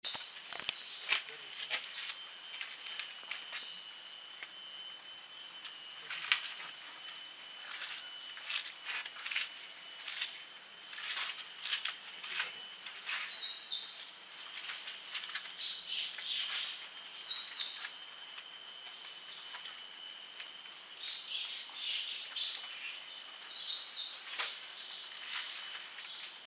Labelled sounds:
Eastern Crowned Warbler (Phylloscopus coronatus)
- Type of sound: song
- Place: Central Catchment Nature Reserve, Singapore
- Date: 2020-03-01 08:53